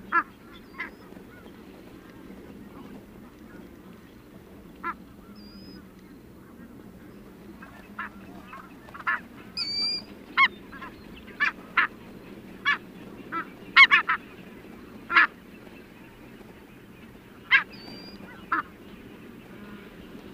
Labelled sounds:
Ross's Goose (Anser rossii)